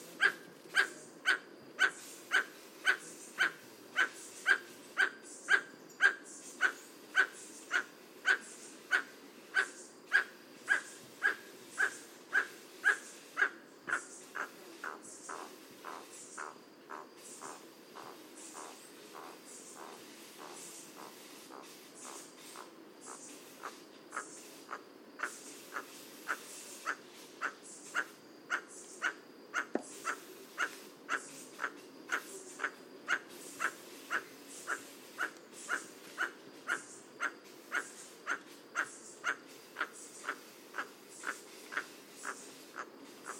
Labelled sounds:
White-throated Toucanet (Aulacorhynchus albivitta)
- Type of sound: call
- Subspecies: lautus
- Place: Cebolletas, Sierra Nevada de Santa Marta, Ciénaga, Magdalena, Colombia
- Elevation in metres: 1800
- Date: 2016-12-16 10:30